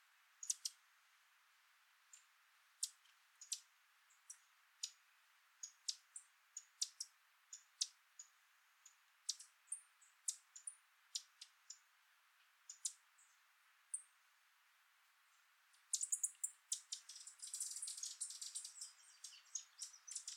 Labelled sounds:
Ashy-throated Bush Tanager (Chlorospingus canigularis)
- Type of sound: song